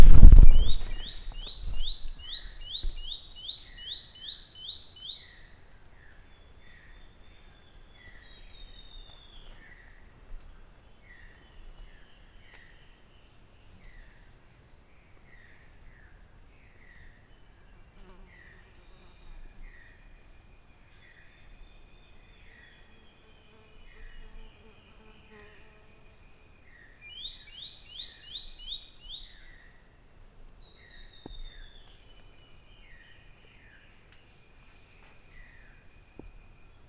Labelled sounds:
Grey-bellied Hawk (Accipiter poliogaster)
- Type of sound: song
- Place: CICRA, PE, Peru
- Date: 2007-12-05 05:45
- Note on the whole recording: Habitat: Terra firme. Weather: Cool, windy, thundery. Perch height: 30m. Distance to observer: 18m. Id-ed by: Sight. Sex of main vocalizer: M. Number vocalizing: 1